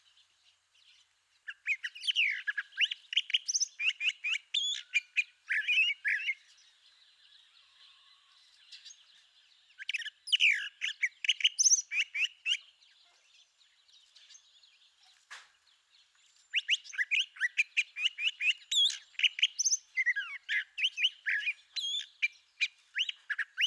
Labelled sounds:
Curve-billed Thrasher (Toxostoma curvirostre)
- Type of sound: song